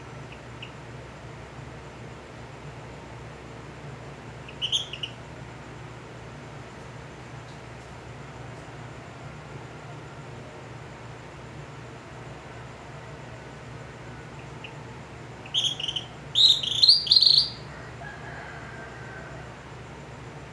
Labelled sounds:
Tropical Kingbird (Tyrannus melancholicus)
- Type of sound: song